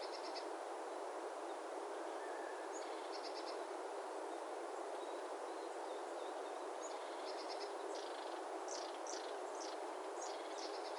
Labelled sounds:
Long-tailed Tit (Aegithalos caudatus)